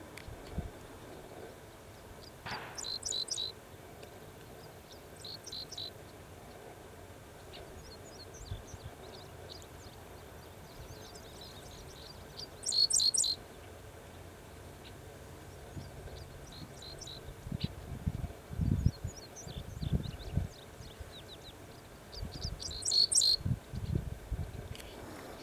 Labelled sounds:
Dickcissel (Spiza americana)
- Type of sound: song
- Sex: male
- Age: adult
- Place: Quinn Road fields, Massey, Maryland, United States
- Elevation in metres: 20
- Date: 2023-07-02 10:38
- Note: The original video can be viewed here